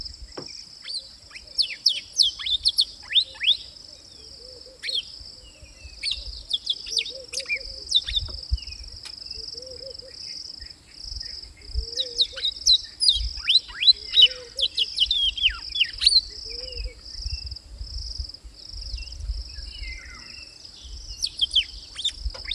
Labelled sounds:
African Pied Wagtail (Motacilla aguimp)
- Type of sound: song
- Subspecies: vidua
- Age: adult
- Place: Kruger Park (near Kruger National Park), Mopani District Municipality, Limpopo, South Africa
- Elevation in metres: 220
- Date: 2024-02-07 06:40